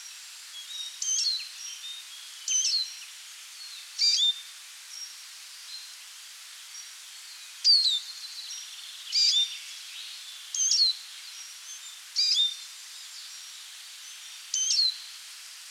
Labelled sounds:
Eurasian Siskin (Spinus spinus)
- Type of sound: call
- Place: Béruges, Vienne, Nouvelle-Aquitaine, France
- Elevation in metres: 140
- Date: 2020-03-28 14:00